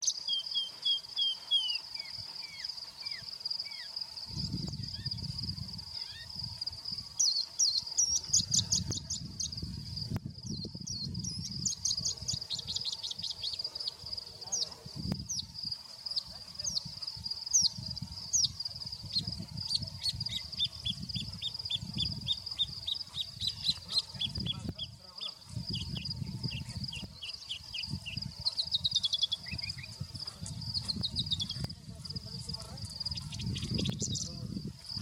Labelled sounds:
Singing Bush Lark (Mirafra cantillans)
- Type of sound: song
- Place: الثقب الغائر, محافظة ظفار, Oman
- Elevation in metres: 650
- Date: 2017-08-30 07:30